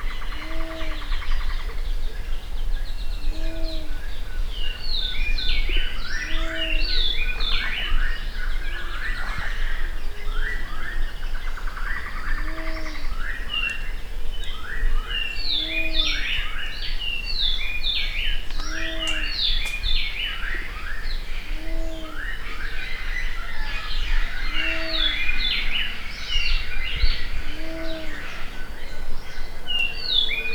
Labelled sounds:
Grey-headed Dove (Leptotila plumbeiceps)
- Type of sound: song